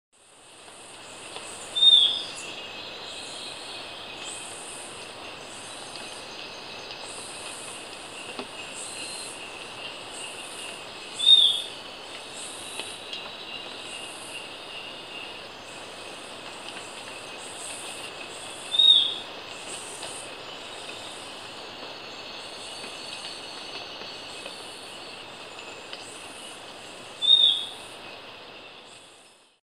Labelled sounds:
Ochre-breasted Antpitta (Grallaricula flavirostris)
- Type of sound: song
- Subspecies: mindoensis
- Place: Esmeraldas: El Cristal Alto, Río Pachamama valley, Ecuador
- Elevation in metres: 1250
- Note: Moore et al. 2013: Bird Sounds of Ecuador DVD At dusk. Intervals greatly shortened